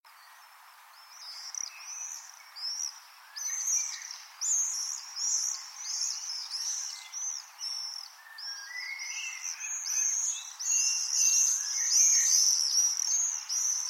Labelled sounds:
Common Swift (Apus apus)
- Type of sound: flight call
- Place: Bern, Bern, Bern, Switzerland
- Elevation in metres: 550
- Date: 2017-07-03 21:00
- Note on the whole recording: birds of same colony as XC380251